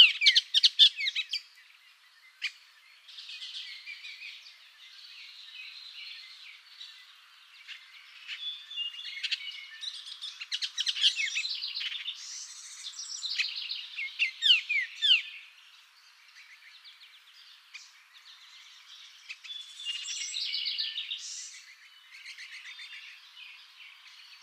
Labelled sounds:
Bullock's Oriole (Icterus bullockii)